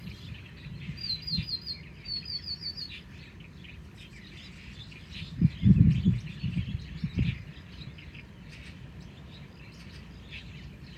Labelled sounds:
Vinous-throated Parrotbill (Sinosuthora webbiana)
- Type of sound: song
- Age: adult
- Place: Taiwan (near Taipei), Taipei City, Taiwan
- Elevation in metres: 0
- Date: 2021-10-26 15:19